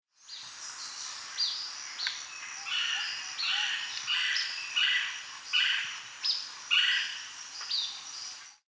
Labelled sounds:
Golden-naped Woodpecker (Melanerpes chrysauchen)
- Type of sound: call
- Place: Esquinas lodge, Piedras Blancas NP, Puntarenas, Costa Rica
- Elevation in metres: 100
- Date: 2010-03-21 10:00
- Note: (Background: Short-billed Pigeon)